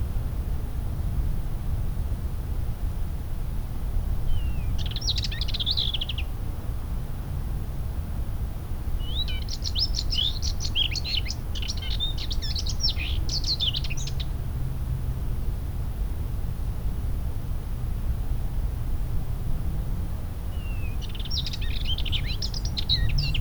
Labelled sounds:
Eastern Subalpine Warbler (Curruca cantillans)
- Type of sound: song